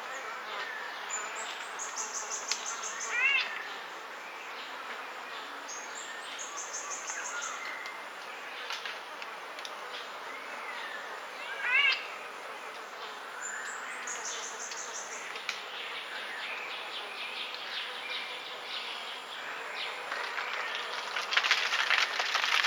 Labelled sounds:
Grey-eyed Bulbul (Iole propinqua)
- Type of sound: call